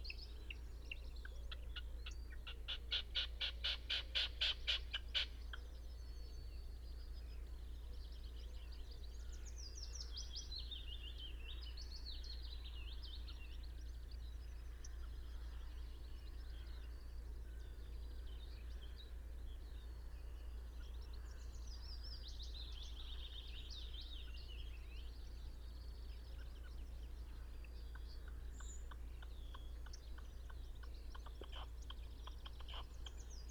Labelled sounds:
Red-legged Partridge (Alectoris rufa)
- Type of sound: call